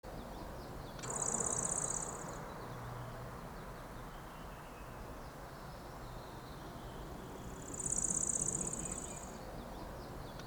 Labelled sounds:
Lanceolated Warbler (Locustella lanceolata)
- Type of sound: song
- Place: Noyabrsk, Gorod Noyabr'sk, Yamalo-Nenetskiy, Russian Federation
- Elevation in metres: 100
- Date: 2018-06-07 03:30